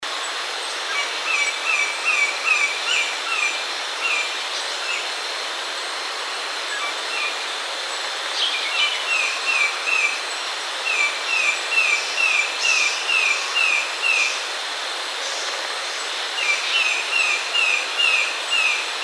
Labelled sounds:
Checker-throated Woodpecker (Chrysophlegma mentale)
- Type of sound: song
- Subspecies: humii
- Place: Kubah National Park, waterfall trail, Sarawak, Malaysia
- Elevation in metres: 340
- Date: 2014-02-18 17:04
- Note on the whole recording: Same bird(s) as XC189654